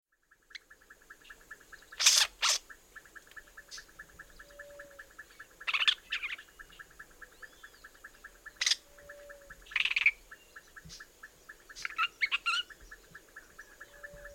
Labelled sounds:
Yellow-rumped Cacique (Cacicus cela)
- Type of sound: imitation, imitations
- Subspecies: cela
- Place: Awala-Yalimapo, French Guiana
- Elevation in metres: 4
- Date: 2008-07-20